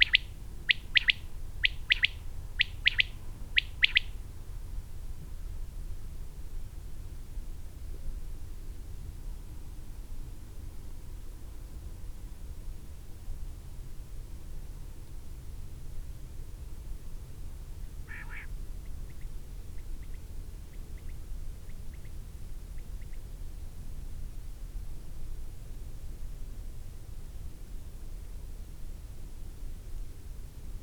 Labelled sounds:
Common Quail (Coturnix coturnix)
- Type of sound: song